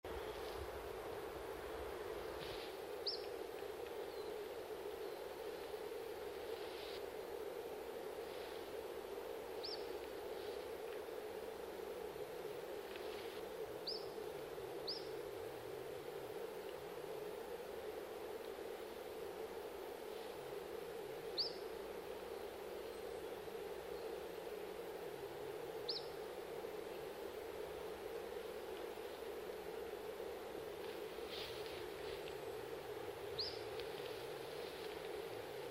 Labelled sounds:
Common Chiffchaff (Phylloscopus collybita)
- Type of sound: call
- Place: Borgholm Municipality, Kalmar län, Sweden
- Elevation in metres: 1
- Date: 2019-10-16 10:00